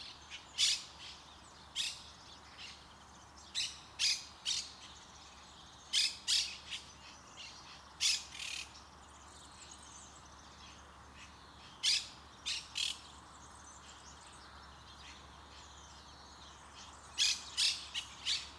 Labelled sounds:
Monk Parakeet (Myiopsitta monachus)
- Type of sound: call